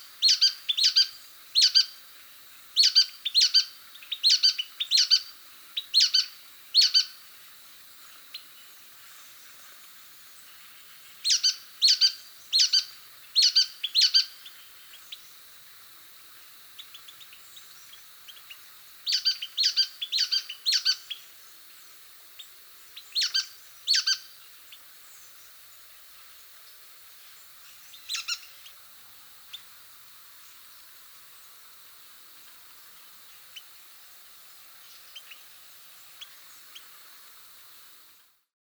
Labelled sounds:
Brown-headed Nuthatch (Sitta pusilla)
- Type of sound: call